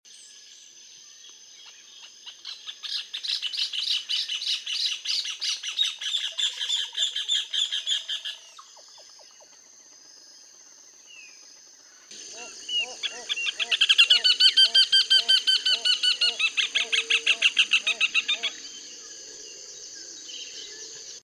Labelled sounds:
Rufous Hornero (Furnarius rufus)
- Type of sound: call, duet, song
- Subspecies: commersoni
- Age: adult
- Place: Barba Azul Nature Reserve, Beni, Bolivia
- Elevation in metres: 150
- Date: 2021-11-14 05:34